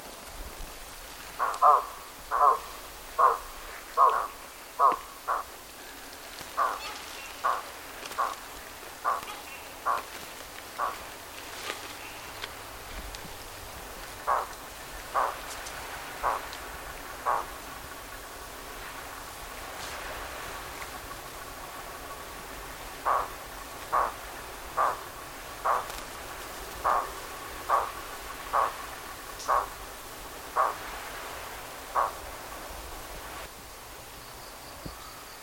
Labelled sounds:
Moluccan Scops Owl (Otus magicus)
- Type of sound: song
- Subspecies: tempestatis
- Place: Wetar Island, Indonesia
- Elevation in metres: 190
- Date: 2014-10-12 05:00
- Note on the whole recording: This taxa sounds considerably different from others in this group and probably warrants species status as Wetar Scops Owl